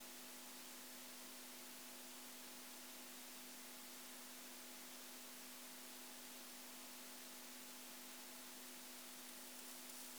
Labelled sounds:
Chorthippus mollis
- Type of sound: calling song
- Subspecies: ignifer
- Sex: male
- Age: adult
- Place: Valais, Hohtenn – Ladu, Switzerland
- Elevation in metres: 1100
- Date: 1991-08-06
- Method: studio recording